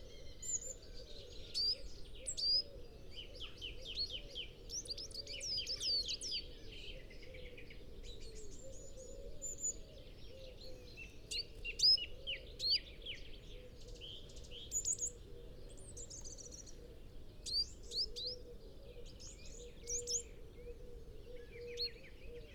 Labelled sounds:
Coal Tit (Periparus ater)